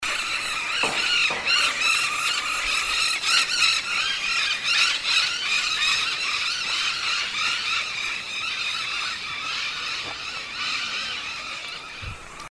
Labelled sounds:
Red-bellied Macaw (Orthopsittaca manilatus)
- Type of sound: flight call, subsong
- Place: Finca San Jorge, Morelia/Caquetá, Colombia
- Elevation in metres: 240
- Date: 2020-07-04 04:30